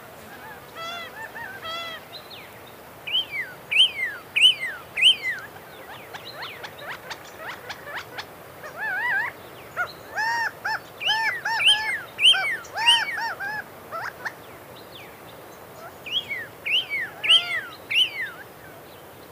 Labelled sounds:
Pyrrhuloxia (Cardinalis sinuatus)
- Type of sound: song